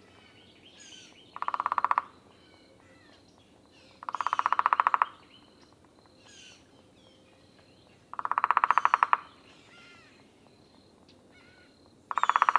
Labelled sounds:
Downy Woodpecker (Dryobates pubescens)
- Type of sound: drumming